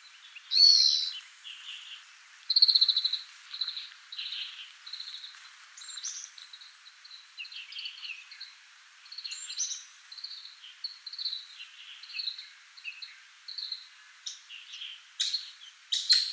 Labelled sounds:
Grey-capped Greenfinch (Chloris sinica)